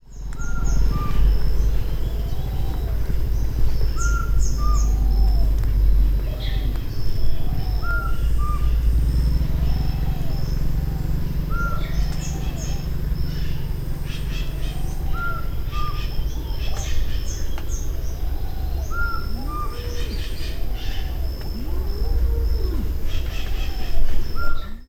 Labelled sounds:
Large-headed Flatbill (Ramphotrigon megacephalum)
- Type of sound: call
- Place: Wild Sumaco Lodge, Cantón Archidona, Napo, Ecuador
- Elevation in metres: 1500
- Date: 2024-03-07 07:54